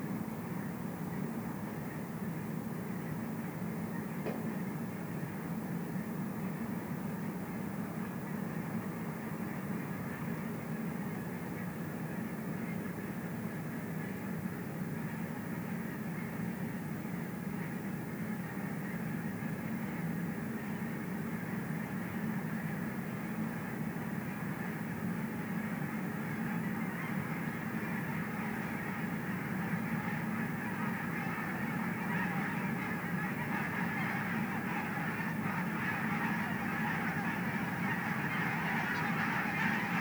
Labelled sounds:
Barnacle Goose (Branta leucopsis)
- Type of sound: flight call